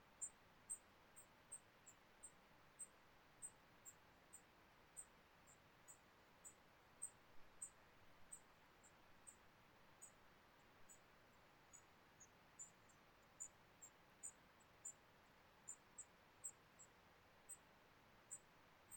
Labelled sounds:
Spotted Flycatcher (Muscicapa striata)